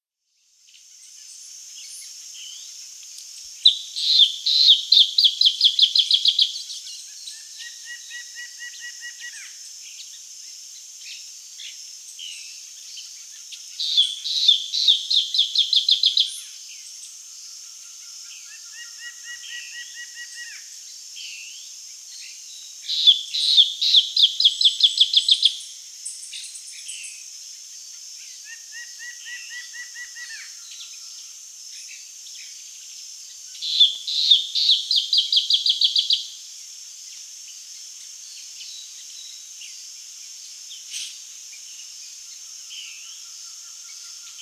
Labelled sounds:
Striated Antbird (Drymophila devillei)
- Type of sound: song
- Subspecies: devillei
- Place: Pantiacolla Lodge, Madre de Dios, Peru
- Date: 2009-07-29 09:00
- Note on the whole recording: ID certainty 100%. (Archiv. tape 546 side A track 95 seq. A)